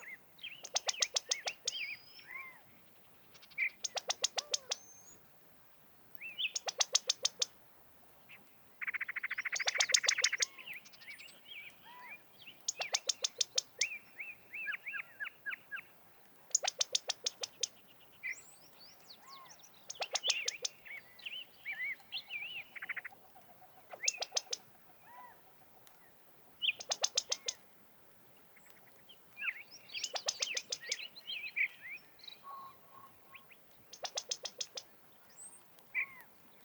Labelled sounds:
California Quail (Callipepla californica)